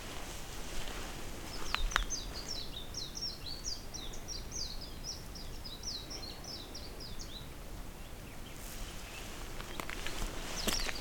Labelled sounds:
Warbling White-eye (Zosterops japonicus)
- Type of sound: song
- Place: puuoo1502w, Kipuka Ainahou, Pu'u 'O'o Trail, Hawaii County, Hawaii, United States
- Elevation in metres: 1800
- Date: 2015-06-12 07:30